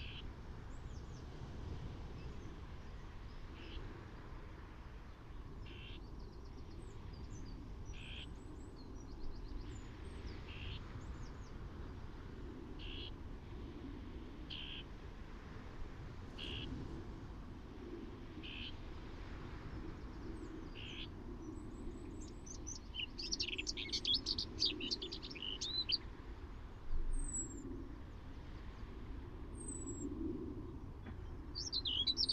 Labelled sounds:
Common Whitethroat (Curruca communis)